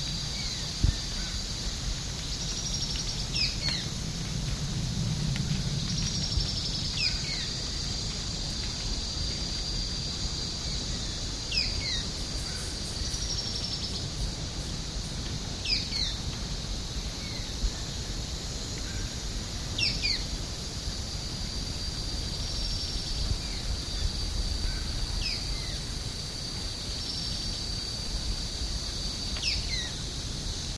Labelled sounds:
White-flanked Antwren (Myrmotherula axillaris)
- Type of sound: call